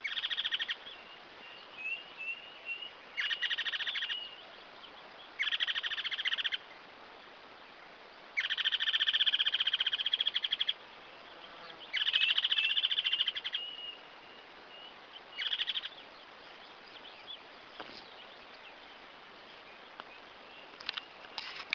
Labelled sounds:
Rusty-backed Antwren (Formicivora rufa)
- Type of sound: song
- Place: Parque Nacional de Jericoacoara, Jijoca de Jericoacoara, Ceara, Brazil
- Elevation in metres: 12
- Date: 2009-08-17 06:30